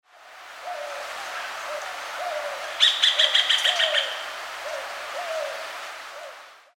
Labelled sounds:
Hispaniolan Woodpecker (Melanerpes striatus)
- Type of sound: call
- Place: Puerto Escondido (Rabo de Gato Trail), Dominican Republic
- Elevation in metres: 450
- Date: 2009-04-25